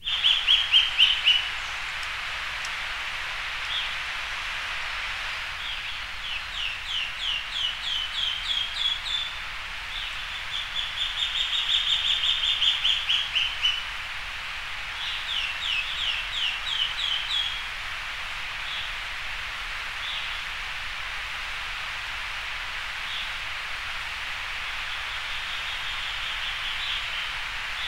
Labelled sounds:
Planalto Woodcreeper (Dendrocolaptes platyrostris)